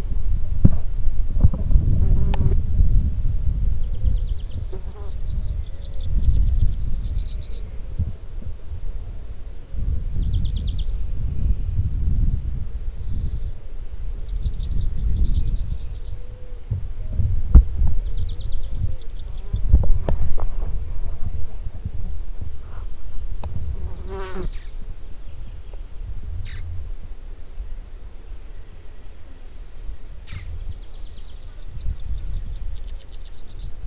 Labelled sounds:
Greater Yellow Finch (Sicalis auriventris)
- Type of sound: song